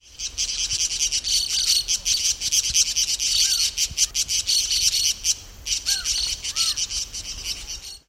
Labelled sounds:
Golden-winged Parakeet (Brotogeris chrysoptera)
- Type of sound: flight call
- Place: Rio Grande forest reserve, Bolívar, Venezuela
- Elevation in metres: 160
- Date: 2015-02-08 00:00